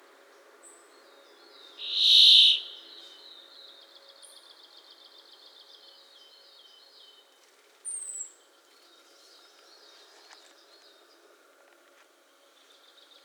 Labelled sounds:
Brambling (Fringilla montifringilla)
- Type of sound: alarm call, call, song
- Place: Kabansky District, Buryatia, Russian Federation
- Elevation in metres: 440
- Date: 2019-06-26 05:00